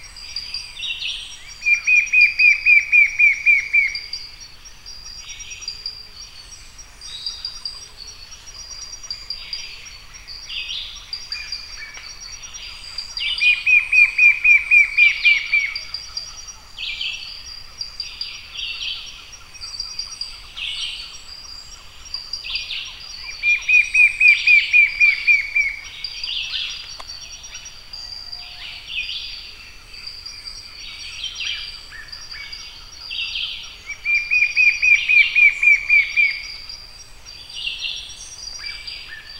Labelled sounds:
Fringe-backed Fire-eye (Pyriglena atra)
- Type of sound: song